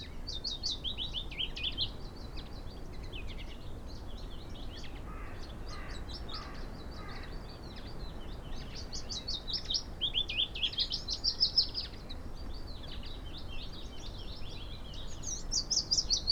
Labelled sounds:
Willow Warbler (Phylloscopus trochilus)
- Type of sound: song